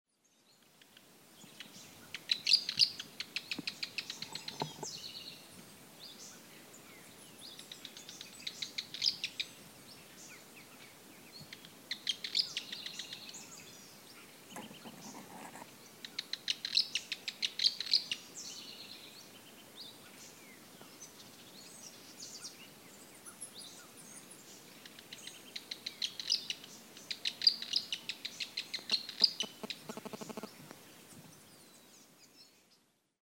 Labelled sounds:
Tawny-crowned Pygmy Tyrant (Euscarthmus meloryphus)
- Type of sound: song
- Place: La Victoria (near Simoras), Macara, Loja, Ecuador
- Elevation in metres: 550
- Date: 2021-10-22 07:00